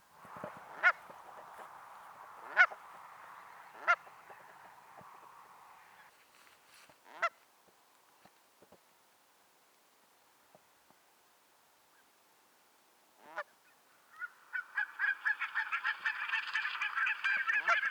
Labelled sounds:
Barnacle Goose (Branta leucopsis)